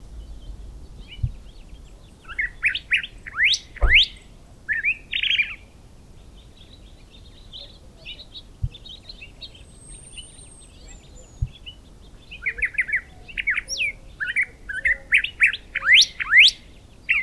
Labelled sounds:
Curve-billed Thrasher (Toxostoma curvirostre)
- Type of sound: song
- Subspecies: palmeri
- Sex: male
- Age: adult
- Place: Finisterra, Pima County, Arizona, United States
- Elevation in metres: 950
- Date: 2024-01-20 08:30
- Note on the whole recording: Trimmed and normalized. Sing from atop a saguaro cactus